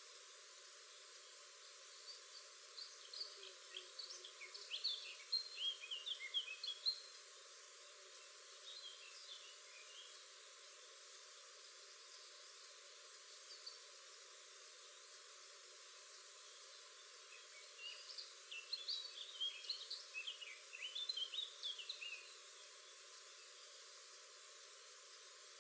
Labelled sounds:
Eurasian Blackcap (Sylvia atricapilla)
- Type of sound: song